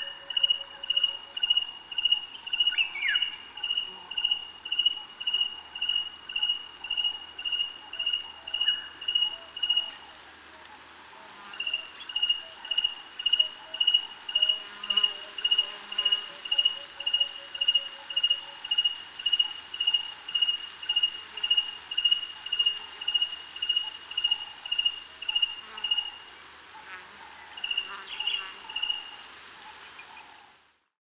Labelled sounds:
Stierling's Wren-Warbler (Calamonastes stierlingi)
- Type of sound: song